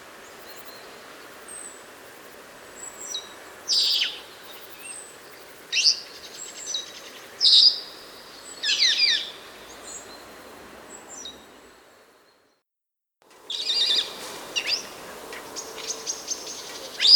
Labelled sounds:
Senegal Parrot (Poicephalus senegalus)
- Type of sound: call